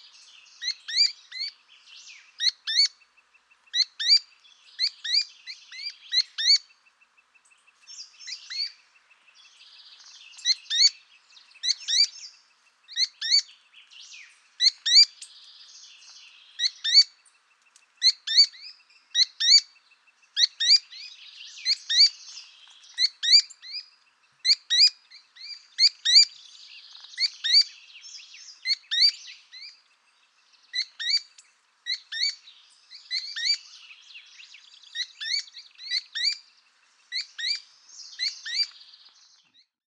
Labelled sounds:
Azara's Spinetail (Synallaxis azarae)
- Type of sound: song